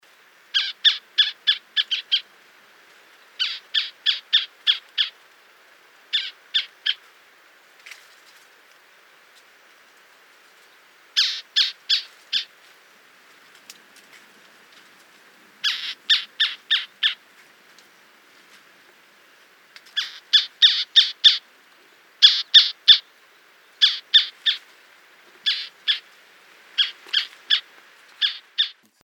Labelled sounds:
Rusty-backed Antwren (Formicivora rufa)
- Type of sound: call
- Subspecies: rufa
- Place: Aquidauana, MS. Fazenda Aguapé, Brazil
- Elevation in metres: 128
- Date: 2004-07-17 10:50
- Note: Cerrado. Female. This is Call C in our DVD-ROM 'Birds of Brazil'